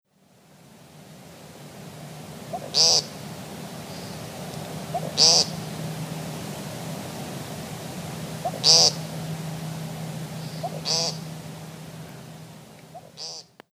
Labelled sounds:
American Woodcock (Scolopax minor)
- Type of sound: call
- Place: College Station, Brazos, Texas, United States
- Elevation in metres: 70
- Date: 2014-02-08 06:40